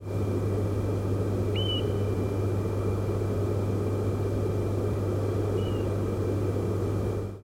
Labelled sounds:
European Golden Plover (Pluvialis apricaria)
- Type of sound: nocturnal flight call
- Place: Plaça Vila VNG - Catalunya, Spain
- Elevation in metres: 20
- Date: 2020-12-11 02:12